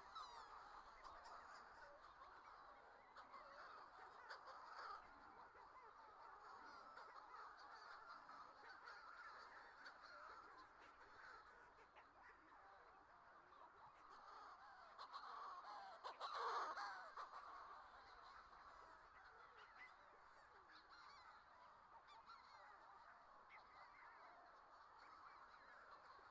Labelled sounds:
Manx Shearwater (Puffinus puffinus)